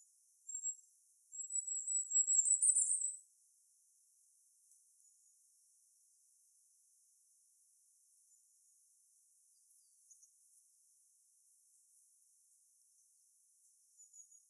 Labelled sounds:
Common Firecrest (Regulus ignicapilla)